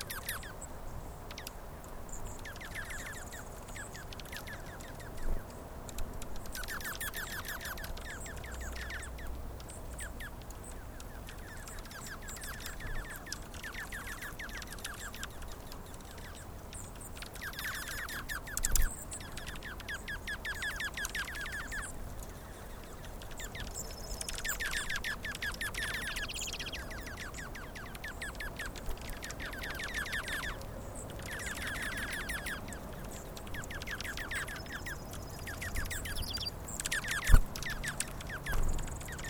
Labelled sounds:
Dark-eyed Junco (Junco hyemalis)